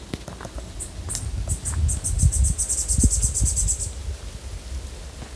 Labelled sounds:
Oriente Warbler (Teretistris fornsi)
- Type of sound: call
- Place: Cayo Coco, Ciego de Ávila, Cuba
- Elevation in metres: 10
- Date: 2017-03-26 18:54